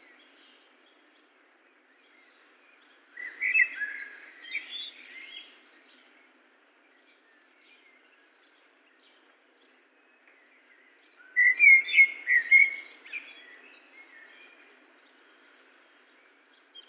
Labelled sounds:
Common Blackbird (Turdus merula)
- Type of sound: song